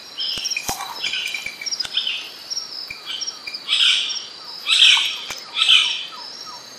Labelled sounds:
Ochre-backed Woodpecker (Celeus ochraceus)
- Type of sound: flight call
- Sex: male
- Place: Porto Franco, Maranhão Ecopousada Brasil, Brazil
- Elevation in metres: 280
- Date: 2019-07-14 6:18